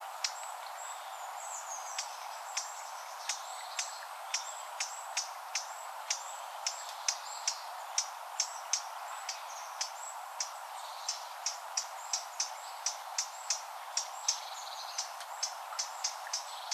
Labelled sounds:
Eurasian Blackcap (Sylvia atricapilla)
- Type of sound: alarm call
- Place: Siebentischwald, Augsburg, Bavarian Swabia, Bavaria, Germany
- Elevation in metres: 500
- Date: 2014-08-28 07:30